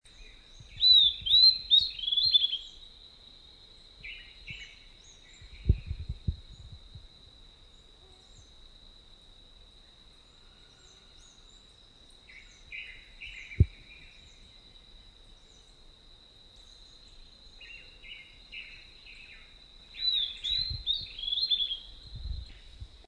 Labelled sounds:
Southern Antpipit (Corythopis delalandi)
- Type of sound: song
- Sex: female, male
- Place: Monte San Pedro Mi, Itapúa Department, Paraguay
- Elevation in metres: 220
- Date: 2001-10-06 06:30
- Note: Two songs of one bird (unknown sex) near diplaying male Blue Manakins